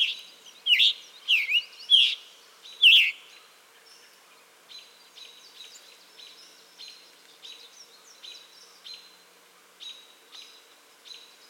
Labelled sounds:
Scarlet Tanager (Piranga olivacea)